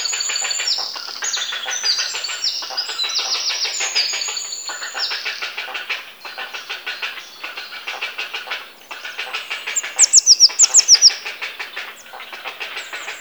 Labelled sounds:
Grey Heron (Ardea cinerea)